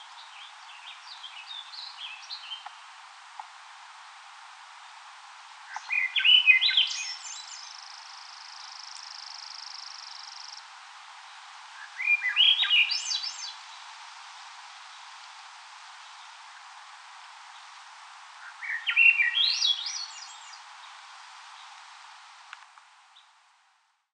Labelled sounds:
Swainson's Thrush (Catharus ustulatus)
- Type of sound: song